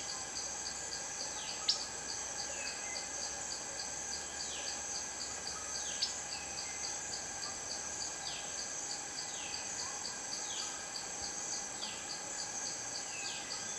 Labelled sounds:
Common Tailorbird (Orthotomus sutorius)
- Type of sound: alarm call